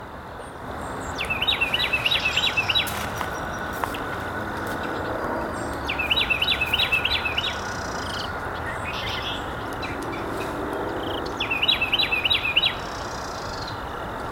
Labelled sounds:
Carolina Wren (Thryothorus ludovicianus)
- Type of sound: song
- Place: Hawk Rise Sanctuary (near Linden), Union County, New Jersey, United States
- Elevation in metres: 0
- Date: 2019-10-15 07:00